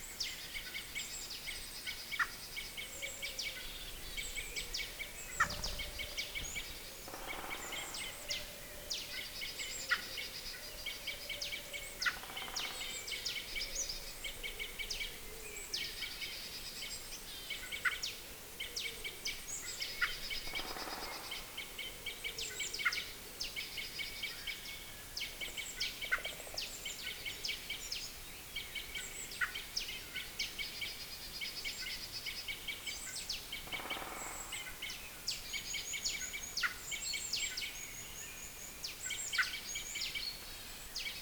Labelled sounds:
Common Blackbird (Turdus merula)